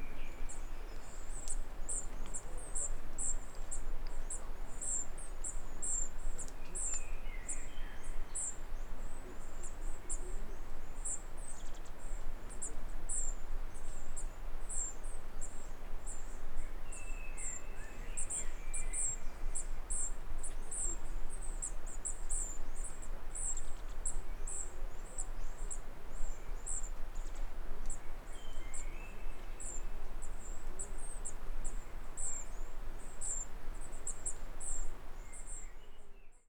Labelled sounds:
Madeira Firecrest (Regulus madeirensis)
- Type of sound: call